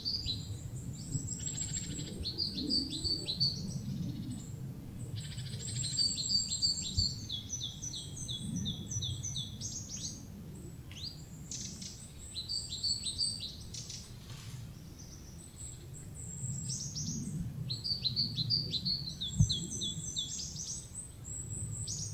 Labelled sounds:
Great Tit (Parus major)